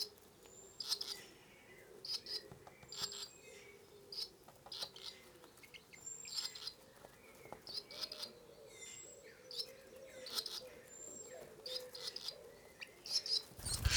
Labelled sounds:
Barn Swallow (Hirundo rustica)